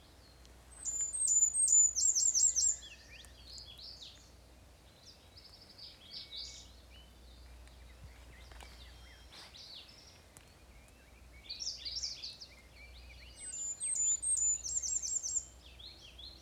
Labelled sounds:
Slaty Bunting (Emberiza siemsseni)
- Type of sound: song
- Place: Xiling Snow Mountain, Chengdu, Sichuan, China
- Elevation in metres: 2100
- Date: 2022-07-01 6:20